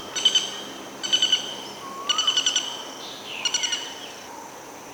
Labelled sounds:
Common Flameback (Dinopium javanense)
- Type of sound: flight call
- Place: Entrance Road, Sakaerat Environmental Research Station, Thailand
- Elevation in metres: 360
- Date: 2014-03-11 17:30
- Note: One flying through trees, in open deciduous forest along access road